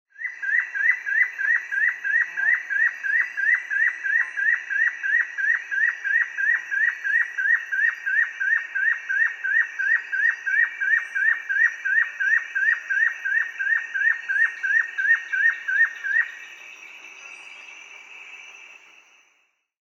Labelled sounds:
Spotted Puffbird (Bucco tamatia)
- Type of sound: song
- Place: Mozeskreek area, W Suriname, Suriname
- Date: 2011-03-14